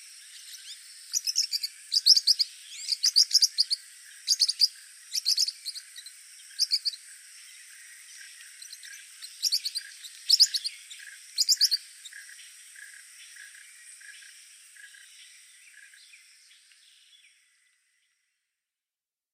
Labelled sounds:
Cobalt-rumped Parrotlet (Forpus xanthopterygius)
- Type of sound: call